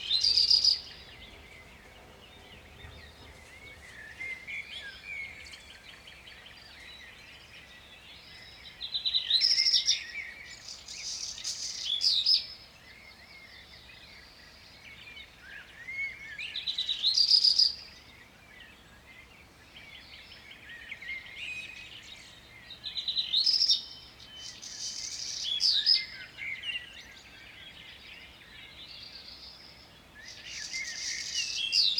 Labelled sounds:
Black Redstart (Phoenicurus ochruros)